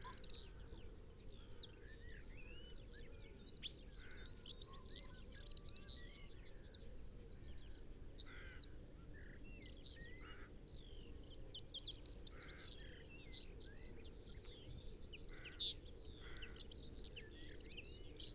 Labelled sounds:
Corn Bunting (Emberiza calandra)
- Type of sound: song